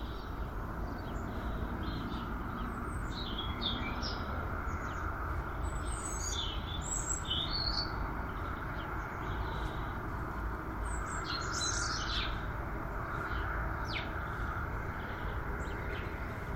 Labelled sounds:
European Robin (Erithacus rubecula)